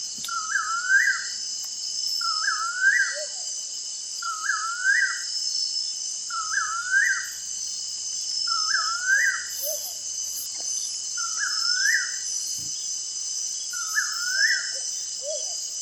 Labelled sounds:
Silky-tailed Nightjar (Antrostomus sericocaudatus)
- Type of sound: song
- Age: adult
- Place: Cidelândia, Reserva da Suzano, Maranhão: BR, Brazil
- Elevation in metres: 320
- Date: 2022-12-03 19:26
- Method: in the hand